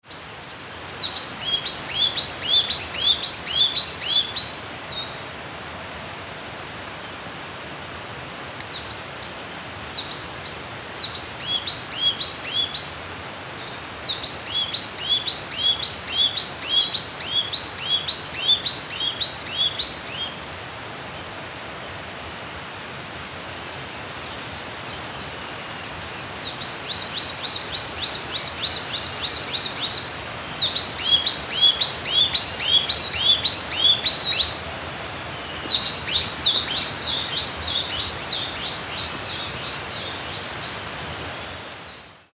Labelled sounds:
Hooded Mountain Tanager (Buthraupis montana)
- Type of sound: loudsong
- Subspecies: cucullata
- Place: Pichincha: sw-slope of Volcán Corazon, Ecuador
- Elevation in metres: 3150
- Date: 1995-01-22 06:39